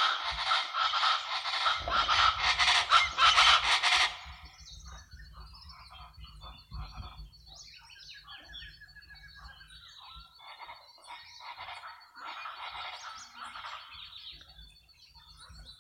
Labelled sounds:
Colombian Chachalaca (Ortalis columbiana)